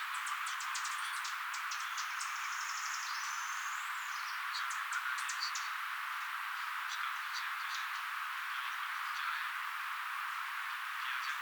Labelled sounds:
Ashy-throated Bush Tanager (Chlorospingus canigularis)
- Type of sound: song